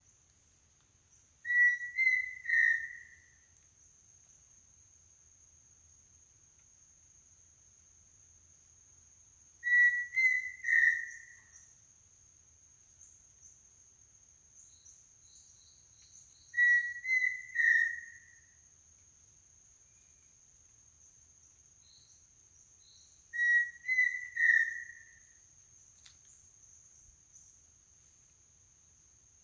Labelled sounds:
Pheasant Cuckoo (Dromococcyx phasianellus)
- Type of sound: song
- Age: adult
- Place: Corregimiento de Cristóbal, Colón, Provincia de Colón, Panama
- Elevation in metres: 60
- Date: 2020-01-04 14:30